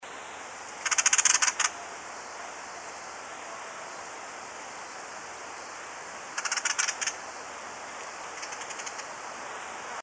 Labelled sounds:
Buff-breasted Wren (Cantorchilus leucotis)
- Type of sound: alarm call
- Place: Igarapé do Limão, Ilha do Curuá, Arquipélago do Bailique, Macapá, Amapá, Brazil
- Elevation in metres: 30
- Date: 1996-11-14 11:45
- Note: DCB 122-17B